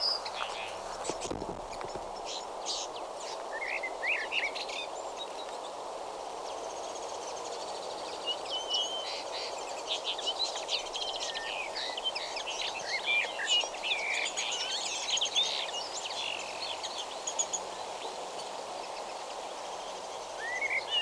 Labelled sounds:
Common Linnet (Linaria cannabina)
- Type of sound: song